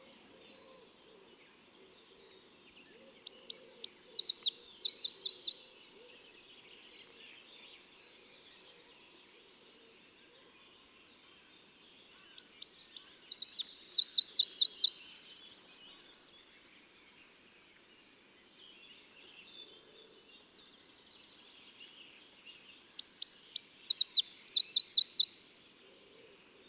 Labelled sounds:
Greenish Warbler (Phylloscopus trochiloides)
- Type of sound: song